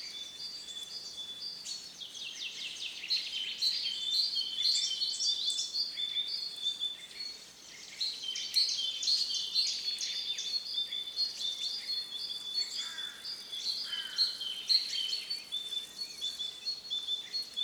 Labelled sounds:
Great Tit (Parus major)
- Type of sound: song